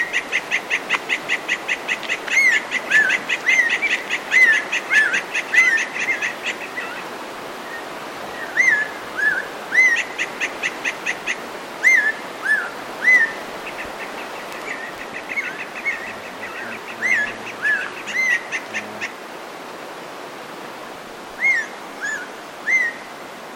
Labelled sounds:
Giant Laughingthrush (Ianthocincla maxima)
- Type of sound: call, song
- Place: Bei Zha Forest Reserve, Qinghai, China
- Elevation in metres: 4000
- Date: 2014-07-08 12:30